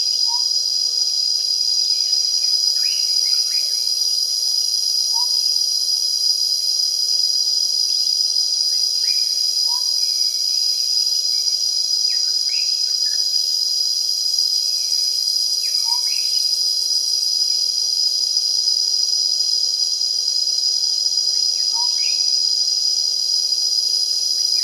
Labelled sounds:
Black-fronted Bushshrike (Chlorophoneus nigrifrons)
- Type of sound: call